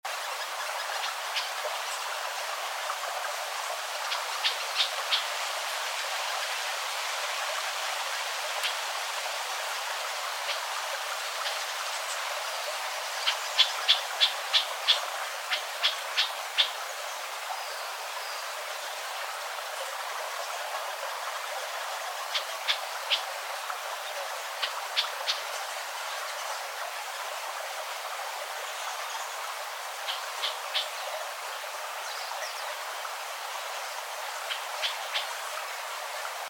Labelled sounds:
Kauai Elepaio (Chasiempis sclateri)
- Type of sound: call
- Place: Alaka'i Swamp trail, Kaua'i, Hawaii, United States
- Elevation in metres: 1200
- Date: 2010-06-10 11:00
- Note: I cut the hiss out of this recording with a filter (<600Hz)